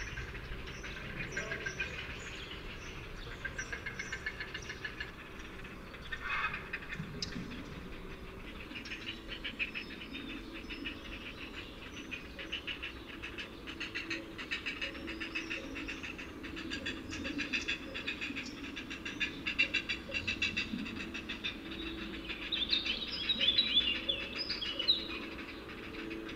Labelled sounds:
Grey Heron (Ardea cinerea)
- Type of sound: begging call